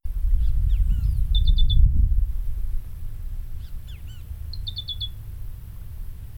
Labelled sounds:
Grey-breasted Crake (Laterallus exilis)
- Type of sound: song
- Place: Finca Bayano (La Jagua Marsh), Panama
- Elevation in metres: 0
- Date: 2018-01-12 08:59
- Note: A song way off in the tall grass